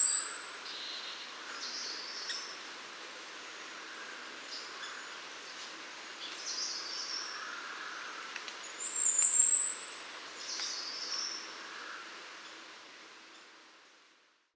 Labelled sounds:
Yellow-breasted Warbler (Phylloscopus montis)
- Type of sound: song